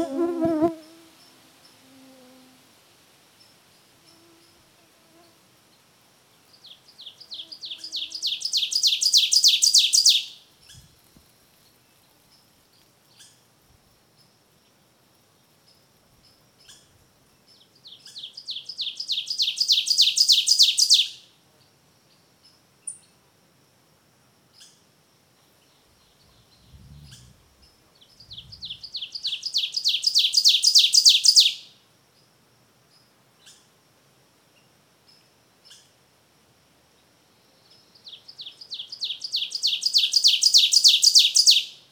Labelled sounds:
Ovenbird (Seiurus aurocapilla)
- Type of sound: song